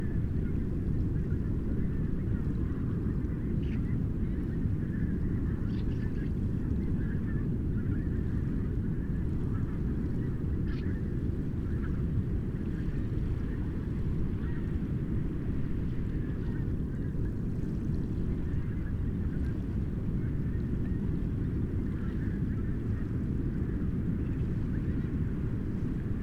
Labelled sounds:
Pink-footed Goose (Anser brachyrhynchus)
- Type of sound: call, flight call
- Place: Budle Bay, Northumberland, England, United Kingdom
- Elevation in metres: 0
- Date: 2019-11-03 16:54